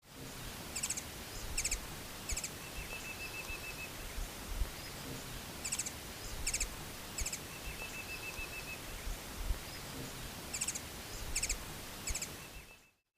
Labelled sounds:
Black-chinned Hummingbird (Archilochus alexandri)
- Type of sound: Foraging Calls
- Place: Lost Maples SNA, Bandera County, Texas, United States
- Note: Looped twice